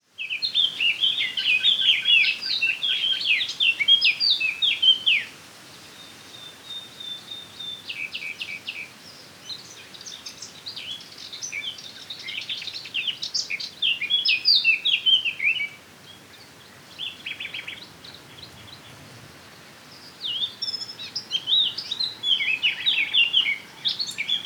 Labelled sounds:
Eurasian Blackcap (Sylvia atricapilla)
- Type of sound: song
- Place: Entroncamento da Ribeira da Assêca e Pego do Inferno, Tavira, Faro, Portugal
- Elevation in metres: 10
- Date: 2020-05-26 09:45